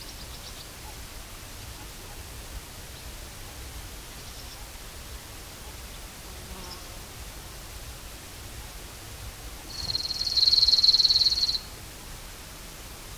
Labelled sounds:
Cirl Bunting (Emberiza cirlus)
- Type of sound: song